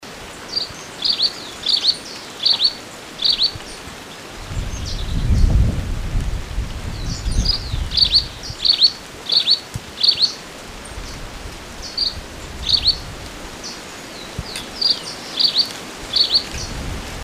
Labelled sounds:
Grey-hooded Sierra Finch (Phrygilus gayi)
- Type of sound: song
- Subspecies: minor
- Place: Choapa estuary, Chile
- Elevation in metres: 10
- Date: 2008-10-12 16:30